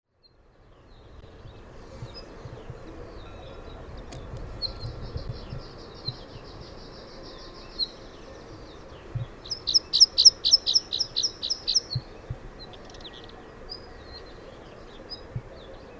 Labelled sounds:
Water Pipit (Anthus spinoletta)
- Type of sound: song
- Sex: male
- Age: adult
- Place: Tregurà, Girona, Catalunya, Spain
- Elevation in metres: 2000
- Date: 2020-06-28 09:00